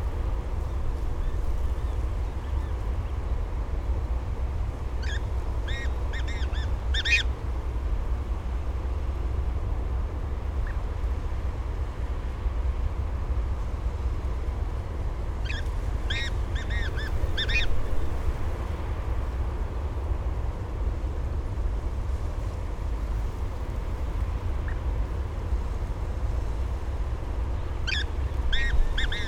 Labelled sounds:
Black Francolin (Francolinus francolinus)
- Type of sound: song